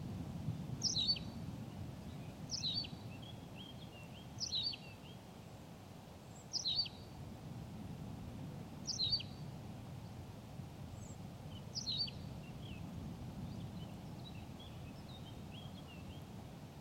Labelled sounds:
Tawny Pipit (Anthus campestris)
- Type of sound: song